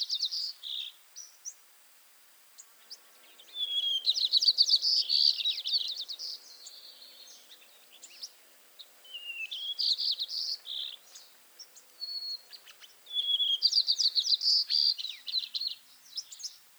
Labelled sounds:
White-crowned Sparrow (Zonotrichia leucophrys)
- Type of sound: song